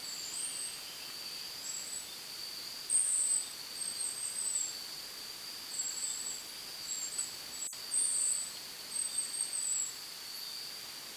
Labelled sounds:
Bagobo Babbler (Leonardina woodi)
- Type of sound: song
- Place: New Bataan, Compostela Valley, Davao Region, Philippines
- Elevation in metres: 1300
- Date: 2020-02-12 13:32
- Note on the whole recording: Seen in this location several times, including carrying food, flying in at one point. Singing from c1m off the ground, head held sharply upwards and held wide open